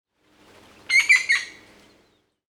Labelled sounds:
European Green Woodpecker (Picus viridis)
- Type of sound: flight call
- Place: L'âne qui vole (near Cordes-sur-Ciel), Tarn, Occitanie, France
- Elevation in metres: 180
- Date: 2022-09-17 19:05